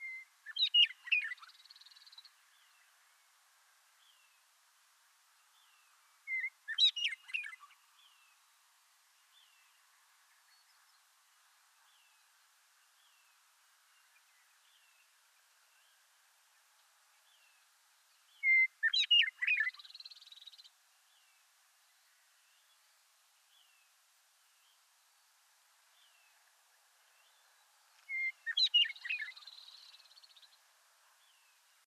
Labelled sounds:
Western Meadowlark (Sturnella neglecta)
- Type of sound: song